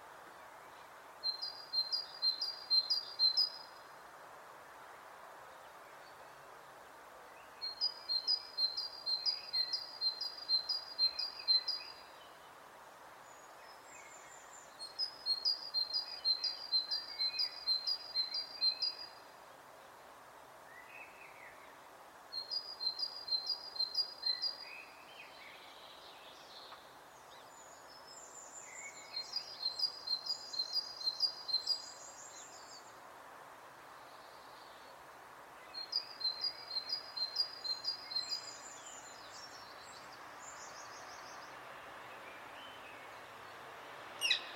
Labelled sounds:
Great Tit (Parus major)
- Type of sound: song